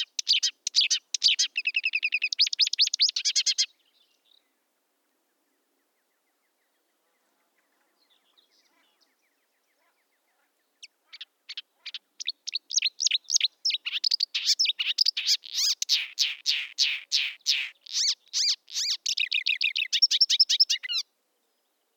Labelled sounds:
Marsh Warbler (Acrocephalus palustris)
- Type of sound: song